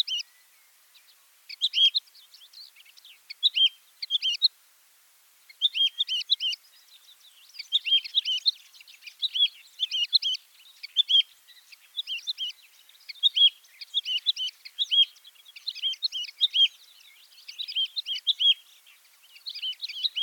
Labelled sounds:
Woodlark (Lullula arborea)